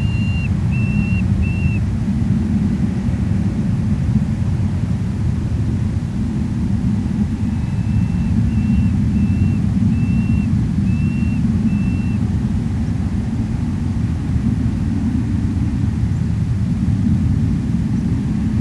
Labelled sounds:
Peregrine Falcon (Falco peregrinus)
- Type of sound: flight call